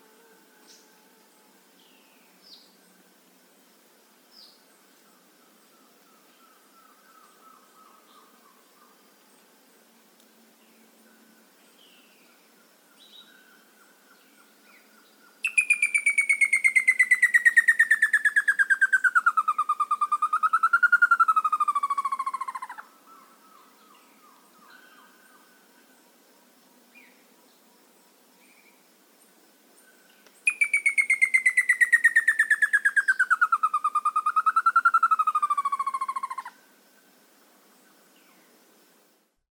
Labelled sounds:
Slaty Bristlefront (Merulaxis ater)
- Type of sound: song